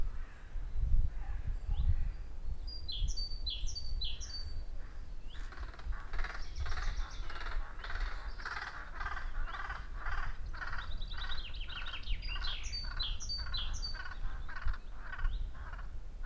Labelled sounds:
Hooded Crow (Corvus cornix)
- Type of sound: alarm call
- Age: adult
- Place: Isle of Rum, Scotland, United Kingdom
- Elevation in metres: 10
- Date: 2021-04-25 16:00
- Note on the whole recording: Nesting hooded crows alarm call at fly over northern raven